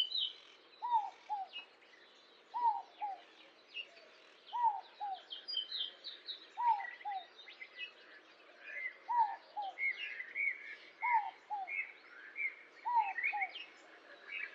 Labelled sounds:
Inca Dove (Columbina inca)
- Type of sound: song